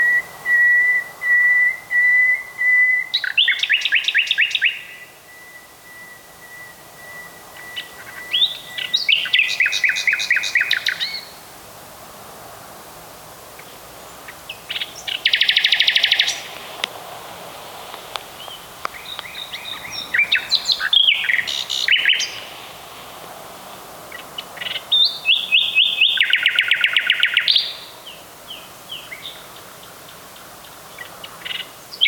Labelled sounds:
Common Nightingale (Luscinia megarhynchos)
- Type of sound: song